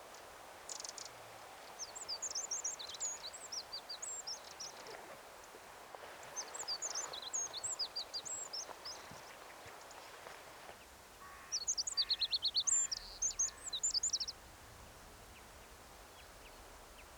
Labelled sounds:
Eurasian Wren (Troglodytes troglodytes)
- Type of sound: song
- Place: Armorique Natural Regional Park (near Ouessant), Finistère, Bretagne, France
- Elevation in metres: 30
- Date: 2018-11-02 09:00